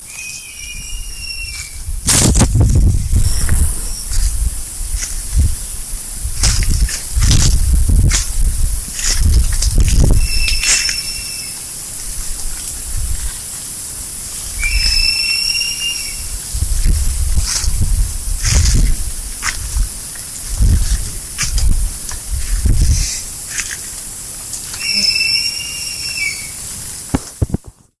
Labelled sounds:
Harpy Eagle (Harpia harpyja)
- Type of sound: call
- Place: Shiripuno Lodge & Shiripuno Research Center, Ecuador
- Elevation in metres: 280
- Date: 2018-10-29 11:00